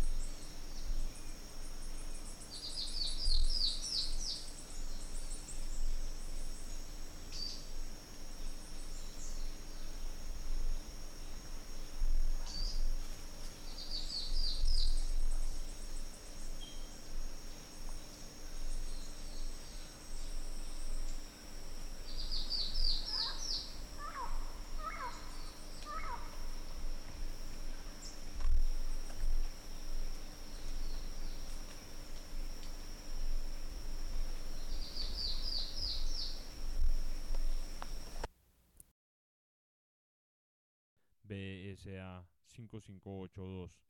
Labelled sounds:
Black-throated Antbird (Myrmophylax atrothorax)